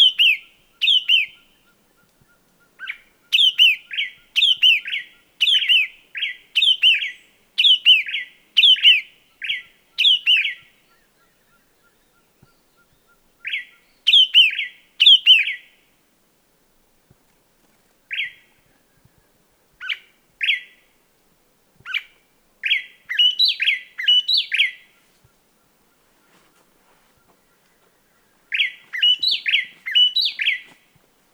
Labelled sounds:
Long-billed Wren (Cantorchilus longirostris)
- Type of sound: canto